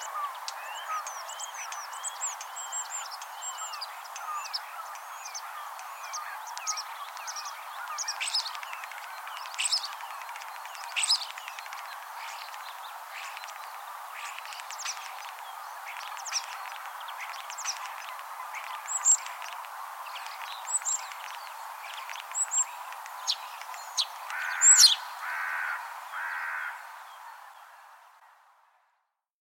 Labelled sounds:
Common Starling (Sturnus vulgaris)
- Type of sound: song